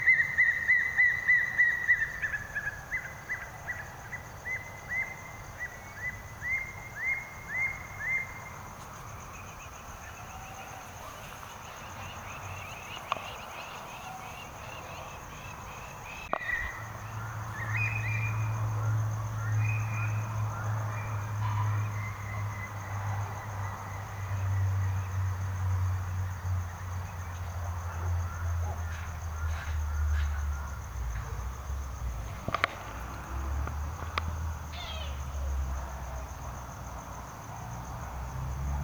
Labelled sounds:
Spotted Thick-knee (Burhinus capensis)
- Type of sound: call